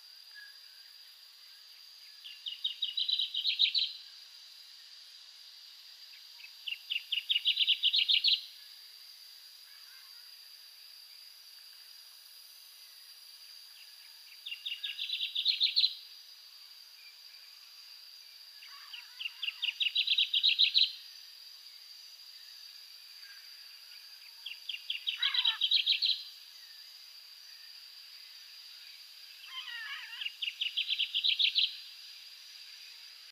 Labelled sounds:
Two-banded Warbler (Myiothlypis bivittata)
- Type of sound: song